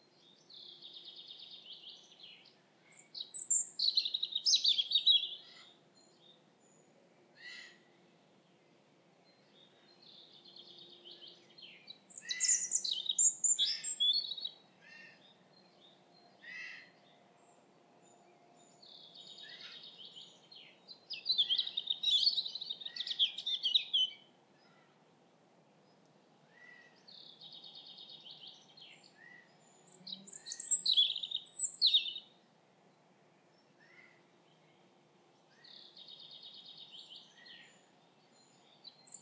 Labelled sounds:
European Robin (Erithacus rubecula)
- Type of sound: song